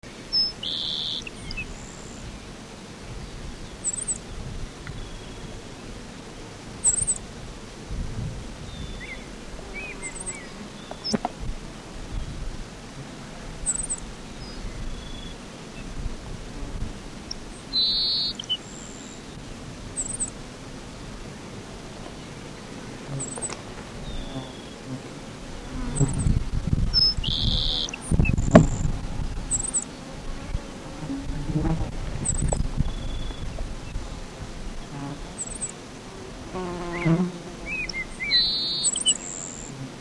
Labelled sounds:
Grassland Sparrow (Ammodramus humeralis)
- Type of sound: song
- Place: Aguará Ñu, Canindeyú, Paraguay
- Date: 1997-11-15